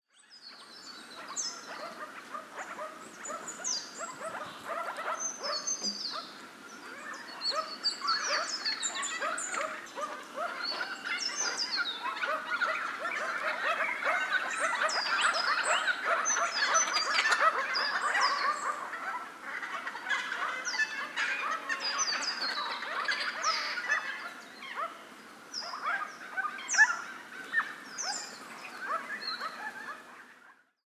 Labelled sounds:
Grey-crowned Babbler (Pomatostomus temporalis)
- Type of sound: call
- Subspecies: temporalis
- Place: Gilgai Wetland, Pilliga, New South Wales, Australia
- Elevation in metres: 220
- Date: 2020-06-28 07:30